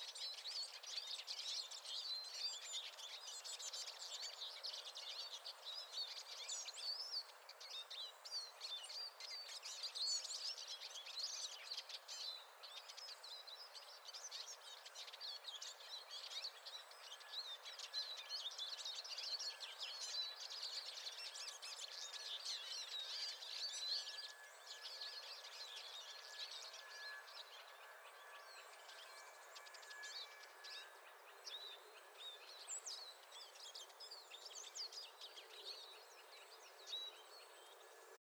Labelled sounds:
Eurasian Siskin (Spinus spinus)
- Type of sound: song